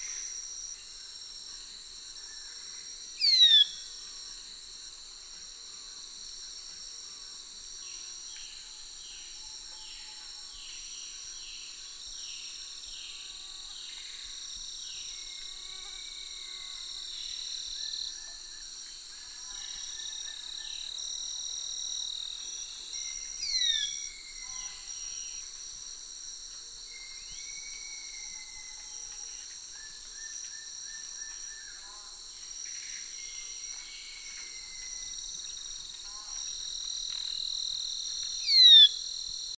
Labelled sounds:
Wire-tailed Manakin (Pipra filicauda)
- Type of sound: song